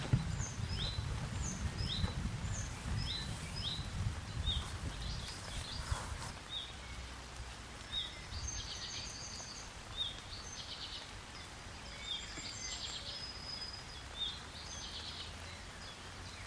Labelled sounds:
Blyth's Reed Warbler (Acrocephalus dumetorum)
- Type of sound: song
- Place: Region Hannover (near Langenhagen), Niedersachsen, Germany
- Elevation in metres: 50
- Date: 2021-06-20 04:48
- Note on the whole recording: Tascam DR-05X – recording modified due to approaching thunderstorm with rain already starting. Recorded in grassland/ meadows with tree rows